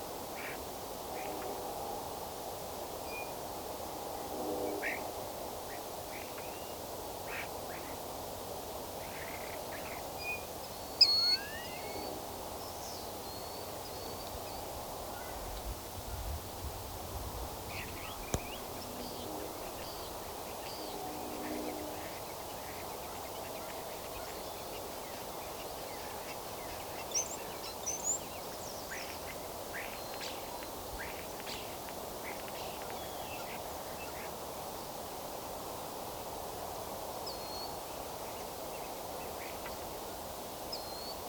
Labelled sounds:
Common Starling (Sturnus vulgaris)
- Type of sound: song